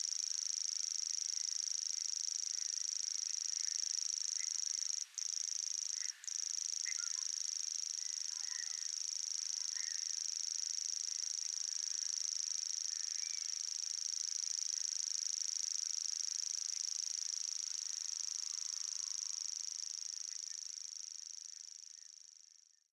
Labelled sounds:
Common Grasshopper Warbler (Locustella naevia)
- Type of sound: song